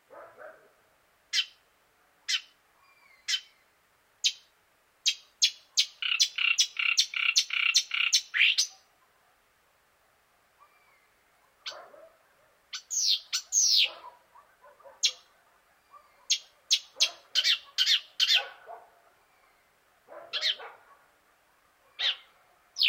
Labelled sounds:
Marsh Warbler (Acrocephalus palustris)
- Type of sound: song